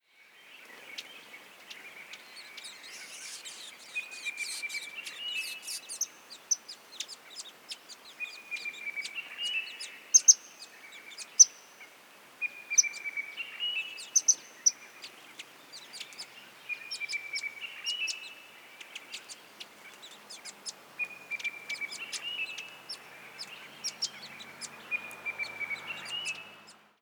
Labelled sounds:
Reunion Olive White-eye (Zosterops olivaceus)
- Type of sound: begging call, call
- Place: Roche Merveilleuse, Cilaos, Reunion Island, France
- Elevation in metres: 1400
- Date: 2017-09-28 15:55